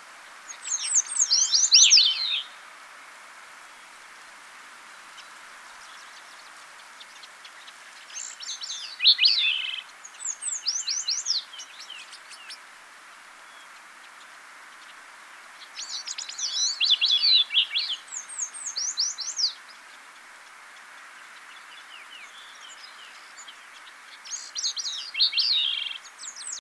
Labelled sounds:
Grey-cheeked Thrush (Catharus minimus)
- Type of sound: song